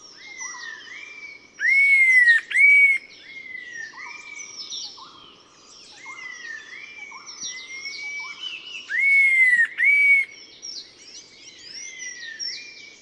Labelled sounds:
Red-tailed Laughingthrush (Trochalopteron milnei)
- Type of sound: song
- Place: Baihualing, Gaoligongshan, Yunnan, China
- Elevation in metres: 2600
- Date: 2014-04-26 07:57
- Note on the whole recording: A few individuals, perhaps three or four. Vocalizing in dense bushes. Unfiltered recording